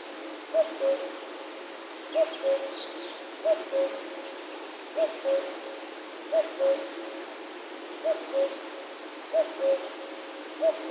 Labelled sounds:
Common Cuckoo (Cuculus canorus)
- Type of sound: song